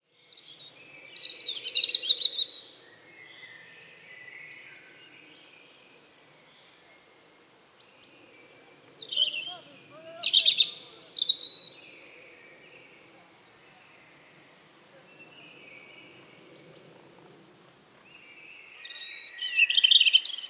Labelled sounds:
European Robin (Erithacus rubecula)
- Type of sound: song
- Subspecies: rubecula
- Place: La Fage-Saint-Julien, Lozère, Languedoc-Roussillon Midi-Pyrénées, France
- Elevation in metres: 1200
- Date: 2016-06-05 16:15